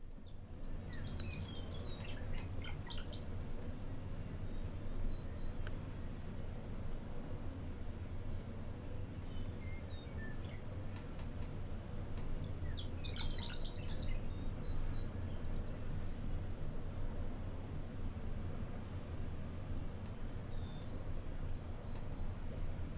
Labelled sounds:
Brown-headed Cowbird (Molothrus ater)
- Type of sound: song
- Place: Kevin Rim, Toole County, Montana, United States
- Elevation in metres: 1200
- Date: 2015-06-03 09:53